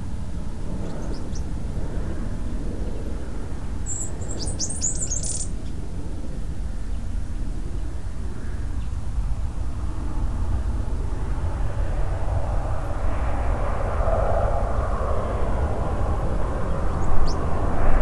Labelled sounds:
Dusky Grasswren (Amytornis purnelli)